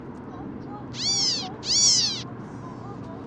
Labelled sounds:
California Gnatcatcher (Polioptila californica)
- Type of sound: call
- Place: Crystal Cove State Park, Orange County, California, United States
- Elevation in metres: 30
- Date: 2008-01-03 14:30